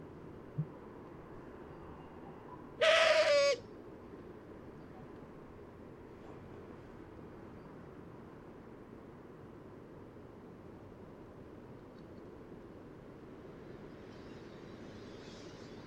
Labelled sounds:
Long-eared Owl (Asio otus)
- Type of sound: call
- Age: adult
- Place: Wageningen, Wageningen, Gelderland, Netherlands
- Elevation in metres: 10
- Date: 2020-03-14 21:30
- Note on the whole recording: Bird (probably a female) was perching in a tree, at about 4 meters. Distance from the recorder 5-6 m. Recording noise-filtered to remove wind noise. Bird calls regularly at that time in the evening, near a magpie nest. She looks around while calling and is not afraid of people passing by. Another (a female too) calls near another magpie nest. Habitat is town with boulevards. A male is also calling in the area